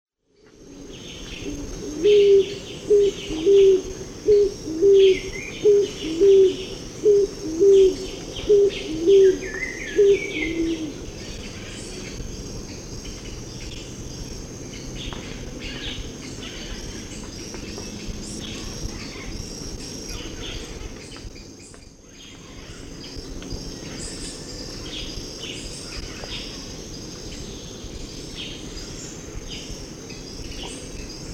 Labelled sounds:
Scaled Pigeon (Patagioenas speciosa)
- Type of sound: song
- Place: Esmeraldas: Quinindé forest, Ecuador
- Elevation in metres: 175
- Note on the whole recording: Moore et al. 2013: Bird Sounds of Ecuador DVD. Interval halved